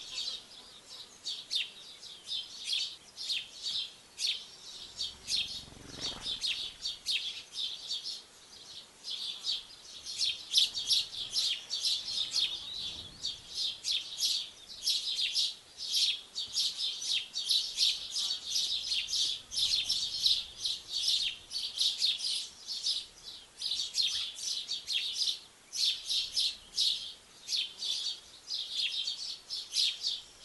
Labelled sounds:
House Sparrow (Passer domesticus)